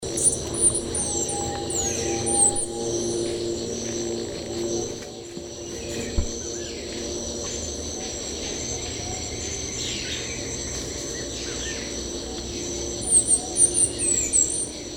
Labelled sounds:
Band-tailed Barbthroat (Threnetes ruckeri)
- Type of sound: song
- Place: La Selva Biological Station, Sarapiqui, Heredia, Costa Rica
- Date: 2013-03-22 8:11